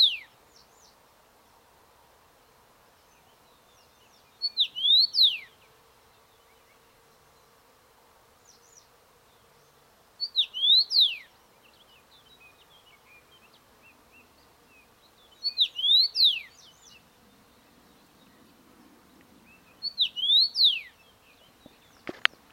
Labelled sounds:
Common Rosefinch (Carpodacus erythrinus)
- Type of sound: song